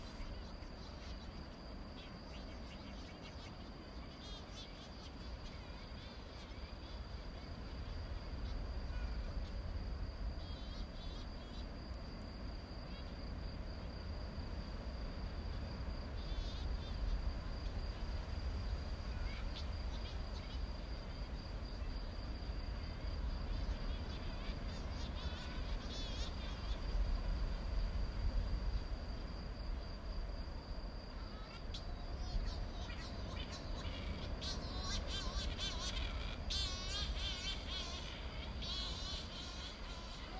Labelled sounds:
Cory's Shearwater (Calonectris borealis)
- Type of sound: song
- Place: Terceira Island, Açores, Portugal
- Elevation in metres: 30
- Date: 2019-08-11 22:00